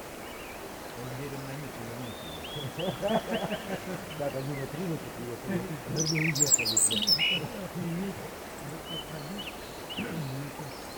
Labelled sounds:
Meadow Bunting (Emberiza cioides)
- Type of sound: song